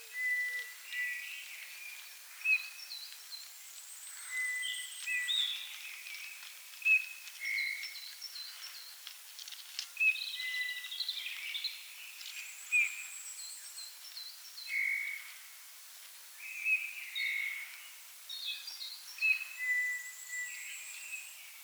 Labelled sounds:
Eurasian Bullfinch (Pyrrhula pyrrhula)